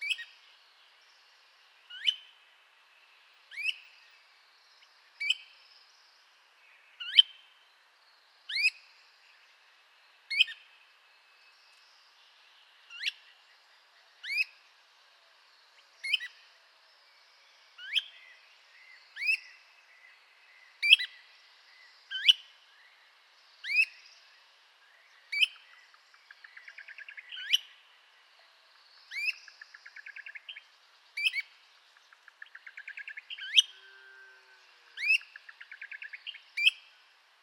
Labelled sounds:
Nutting's Flycatcher (Myiarchus nuttingi)
- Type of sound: dawn song